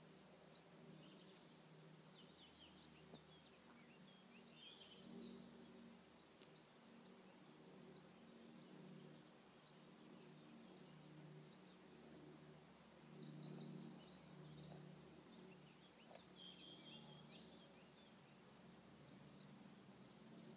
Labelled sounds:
Cirl Bunting (Emberiza cirlus)